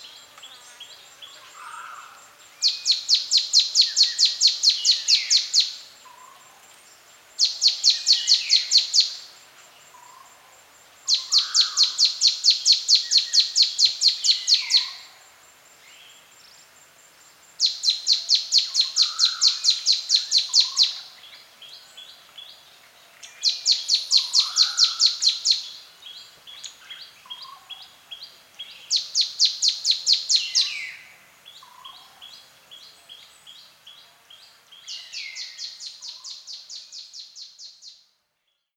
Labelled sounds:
Rufescent Prinia (Prinia rufescens)
- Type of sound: call